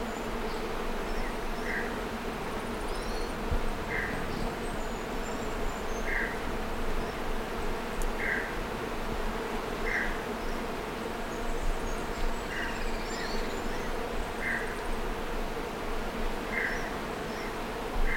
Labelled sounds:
Tawny-breasted Tinamou (Nothocercus julius)
- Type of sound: call, song
- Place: PNN Chingaza, San Fransisco, La Calera, Cundinamarca, Colombia
- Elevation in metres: 2970
- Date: 2003-11-19